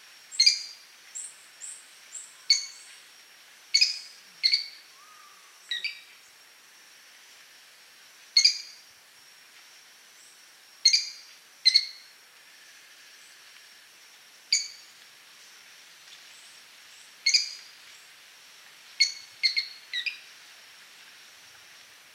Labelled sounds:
White-bellied Tody-Tyrant (Hemitriccus griseipectus)